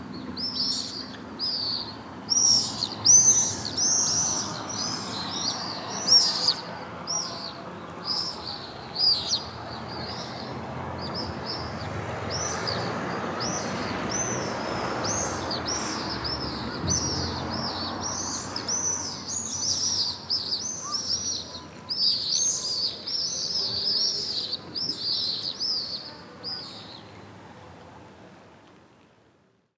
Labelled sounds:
Pallid Swift (Apus pallidus)
- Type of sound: flight call